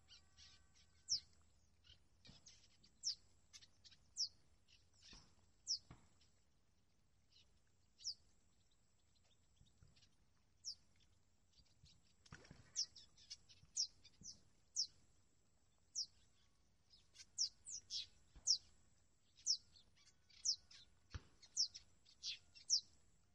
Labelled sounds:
Black-headed Weaver (Ploceus melanocephalus)